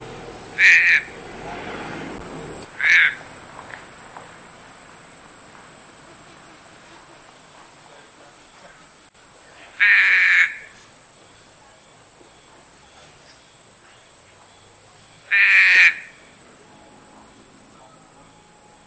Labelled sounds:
Slender-billed Crow (Corvus enca)
- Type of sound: call
- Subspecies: celebensis
- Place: Bogani Nani Wartabone National Park, Sulawesi, Indonesia
- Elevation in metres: 360
- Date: 2014-09-15 15:30